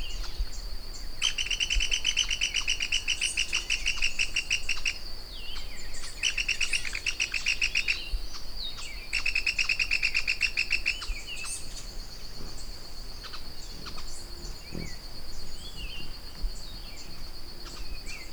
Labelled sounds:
Scale-crested Pygmy Tyrant (Lophotriccus pileatus)
- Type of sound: song
- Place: Distrito Metropolitano de Quito, Pichincha, Parroquia Nanegalito, Nueva Granada, Hacienda Los Yumbos, Ecuador
- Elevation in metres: 1600
- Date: 2023-09-23 07:17